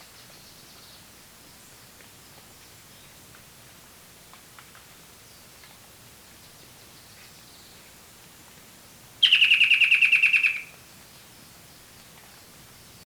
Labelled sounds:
Equatorial Antpitta (Grallaria saturata)
- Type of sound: alarm